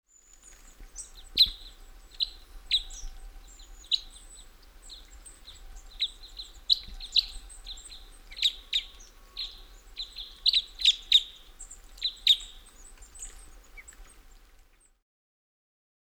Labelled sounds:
Red Crossbill (Loxia curvirostra)
- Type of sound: call, flight call
- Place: Mława (near Mlawa), Mława County, Masovian Voivodeship, Poland
- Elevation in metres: 160
- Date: 2017-01-15 11:00